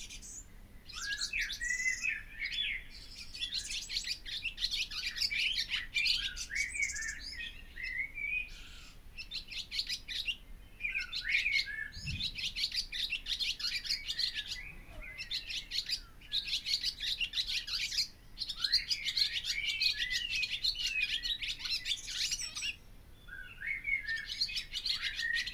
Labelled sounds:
Barn Swallow (Hirundo rustica)
- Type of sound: song